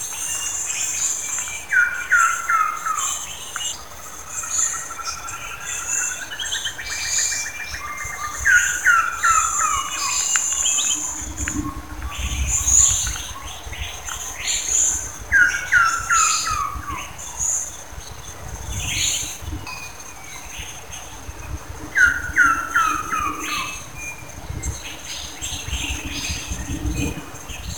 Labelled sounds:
Cinnamon-rumped Trogon (Harpactes orrhophaeus)
- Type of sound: song
- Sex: male
- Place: Johor (near Mersing), Johor, Malaysia
- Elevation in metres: 0
- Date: 2017-08-19 07:46